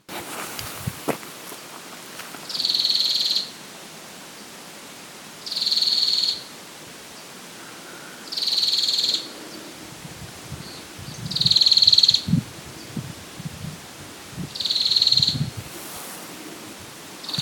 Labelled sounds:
Thorn-tailed Rayadito (Aphrastura spinicauda)
- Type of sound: drumming
- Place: PN La Campana, Chile
- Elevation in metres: 550
- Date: 2019-10-02 09:30
- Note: Lo que se hizo con la grabación fue solamente normalizar. Grabador en el Parque Nacional La Campana, Olmué. Por el sendero Los Peumos. No se usó playback